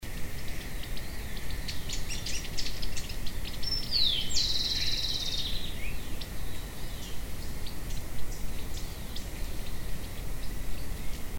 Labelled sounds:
White-throated Tyrannulet (Mecocerculus leucophrys)
- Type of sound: call
- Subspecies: setophagoides
- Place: Humedal de Cordoba, Bogota, Cundinamarca, Colombia
- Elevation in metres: 2600
- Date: 2007-08-10 10:15